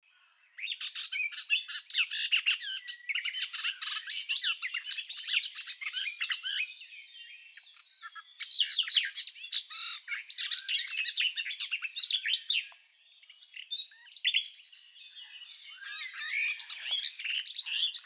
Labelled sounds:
Melodious Warbler (Hippolais polyglotta)
- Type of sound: song
- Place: Saint-Nizier-le-Désert, Ain, Auvergne-Rhône-Alpes, France
- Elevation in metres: 280
- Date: 2014-05-01 08:00